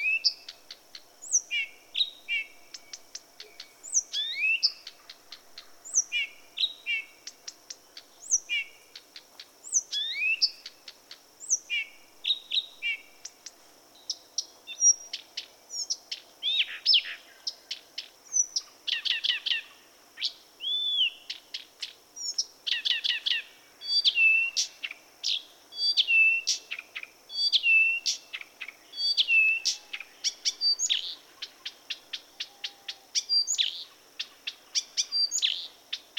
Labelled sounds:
Blyth's Reed Warbler (Acrocephalus dumetorum)